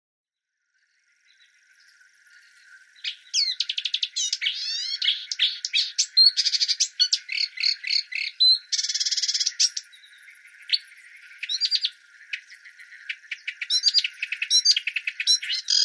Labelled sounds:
Marsh Warbler (Acrocephalus palustris)
- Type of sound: song
- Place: Naardermeer, Naarden, Netherlands
- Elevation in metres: 0
- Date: 2009-06-13 02:00
- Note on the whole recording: also Marsh Frogs Rana ridibunda, noise from traffic filtered out